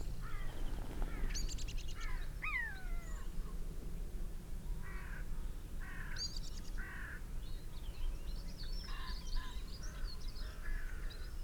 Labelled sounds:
Common Buzzard (Buteo buteo)
- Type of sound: flight call
- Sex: male
- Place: Ryedale District (near West Lutton), North Yorkshire, England, United Kingdom
- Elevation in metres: 100
- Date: 2012-02-26 06:30
- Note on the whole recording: Buzzard soundscape ... not filtered ... parabolic